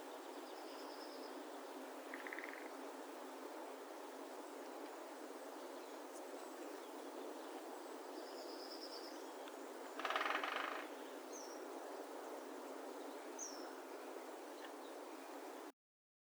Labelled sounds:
Lesser Spotted Woodpecker (Dryobates minor)
- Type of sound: drumming